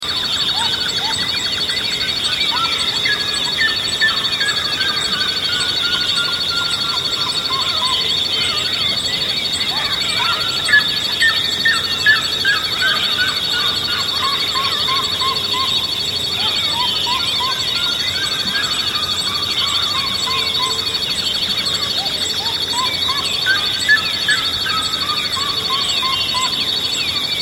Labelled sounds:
Red-legged Seriema (Cariama cristata)
- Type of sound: song
- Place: Eldorado, Mato Grosso do Sul state, Brazil
- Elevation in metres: 340
- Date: 2008-12-16 05:31